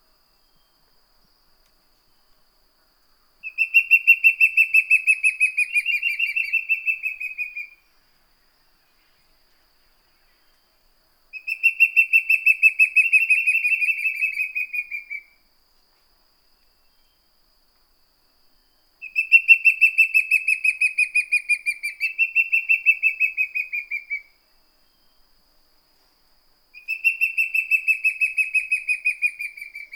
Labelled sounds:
Western Fire-eye (Pyriglena maura)
- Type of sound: song